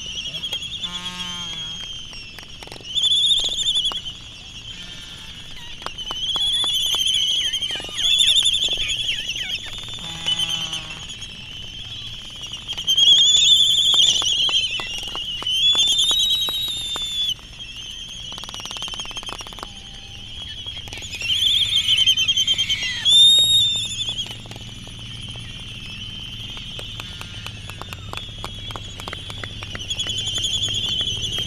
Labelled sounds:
Laysan Albatross (Phoebastria immutabilis)